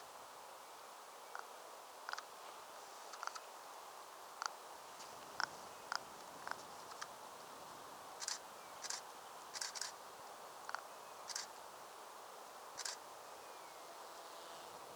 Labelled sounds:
Rock Ptarmigan (Lagopus muta)
- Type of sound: call, flight call, short calls
- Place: Western Region, Iceland
- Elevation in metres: 20
- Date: 2018-07-14 05:00